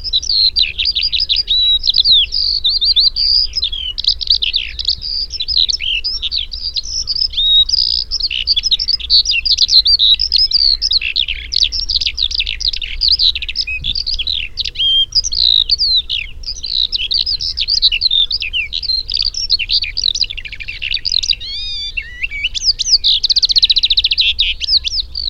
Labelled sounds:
Eurasian Skylark (Alauda arvensis)
- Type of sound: song